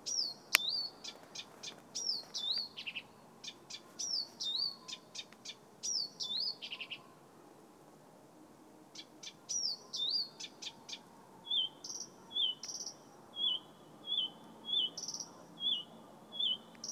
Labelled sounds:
Blyth's Reed Warbler (Acrocephalus dumetorum)
- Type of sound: song